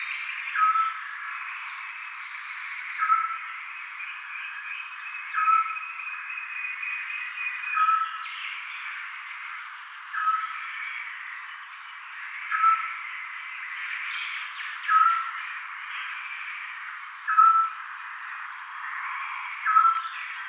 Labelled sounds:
Eurasian Scops Owl (Otus scops)
- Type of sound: song
- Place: Charyn valley, Uygur District, Almaty Province, Kazakhstan
- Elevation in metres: 750
- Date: 2017-05-11 04:30